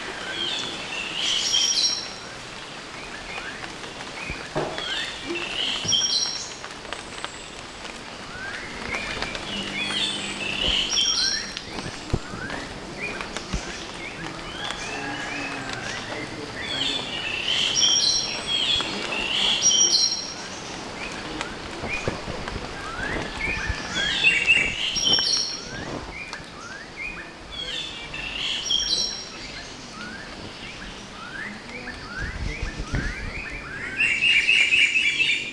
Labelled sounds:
Balicassiao (Dicrurus balicassius)
- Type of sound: song